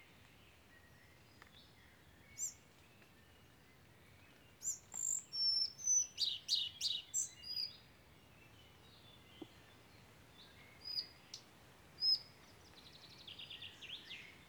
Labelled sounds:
Collared Flycatcher (Ficedula albicollis)